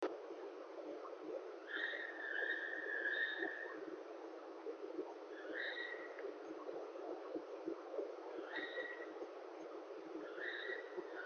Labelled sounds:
Tawny Owl (Strix aluco)
- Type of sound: call
- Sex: female
- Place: Augsburg, Siebenbrunn-Süd north, Germany
- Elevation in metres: 500
- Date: 2017-10-01 20:00